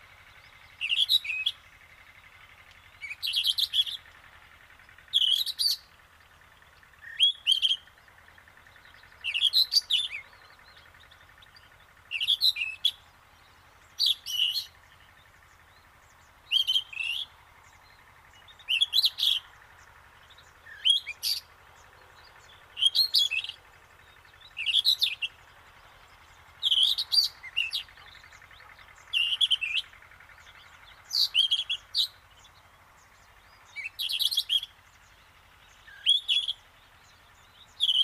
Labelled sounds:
Rufous-tailed Scrub Robin (Cercotrichas galactotes)
- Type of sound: song